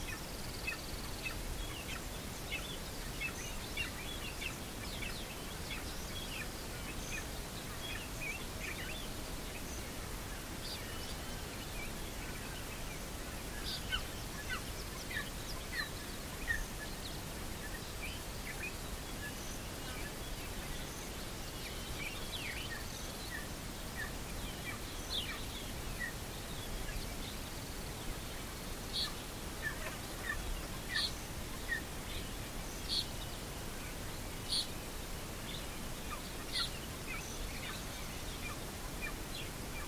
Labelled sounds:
Verreaux's Eagle (Aquila verreauxii)
- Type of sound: begging call